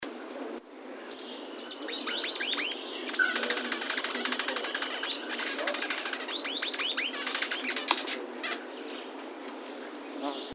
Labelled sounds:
Saw-billed Hermit (Ramphodon naevius)
- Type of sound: song
- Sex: male
- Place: Folha Seca, Ubatuba, São Paulo, Brazil
- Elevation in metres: 120
- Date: 2012-01-06 09:30